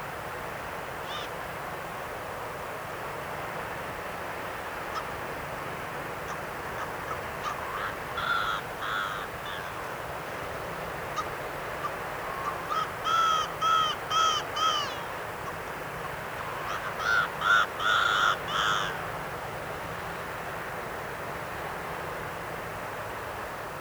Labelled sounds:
Slender-billed Gull (Chroicocephalus genei)